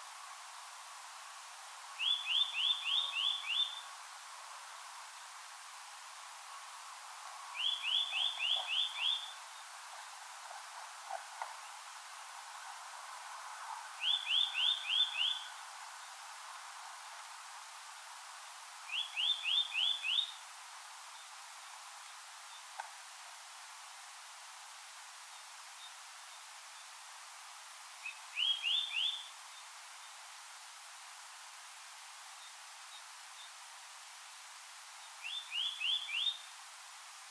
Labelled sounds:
Eurasian Nuthatch (Sitta europaea)
- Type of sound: song